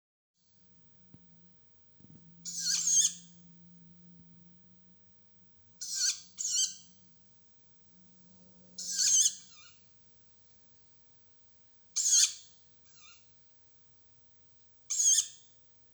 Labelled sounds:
Tawny Owl (Strix aluco)
- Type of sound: call
- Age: juvenile
- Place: Great Britain (near Aberbeeg), Blaenau Gwent, Wales, United Kingdom
- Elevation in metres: 320
- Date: 2020-06-22 23:20
- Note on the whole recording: Screeching fledglings sat in tree. Potentially too close for sound to be captured cleanly, high and lows may be cut off